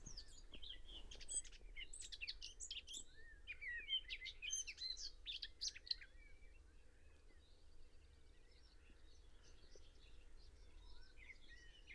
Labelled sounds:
Eurasian Blackcap (Sylvia atricapilla)
- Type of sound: song, subsong
- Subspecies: atricapilla
- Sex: male
- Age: adult
- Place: Ryedale District (near Helperthorpe), North Yorkshire, England, United Kingdom
- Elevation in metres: 80
- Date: 2023-05-17 06:39